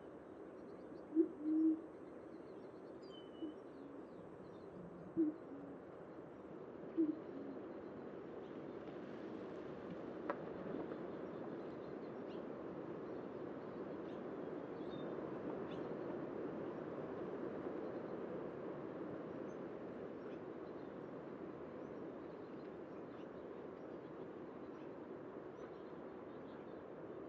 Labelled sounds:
Band-tailed Pigeon (Patagioenas fasciata)